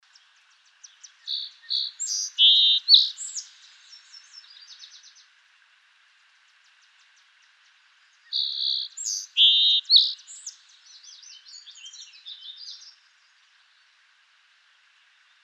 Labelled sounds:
Song Sparrow (Melospiza melodia)
- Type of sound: song
- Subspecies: montana
- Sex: male
- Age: adult
- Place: Kingston Canyon, Toiyabe Range, Nevada, United States
- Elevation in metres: 2100
- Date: 2018-06-07 05:11
- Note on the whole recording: not sure if no 1 or no 2--in ambiguous area; from inside low willows; noisy stream, as usual; switches song types at end